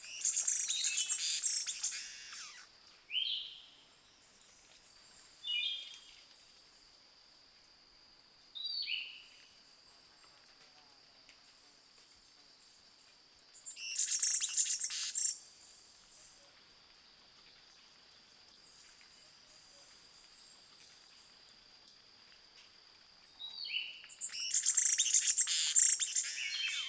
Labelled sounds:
Slaty Finch (Haplospiza rustica)
- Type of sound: song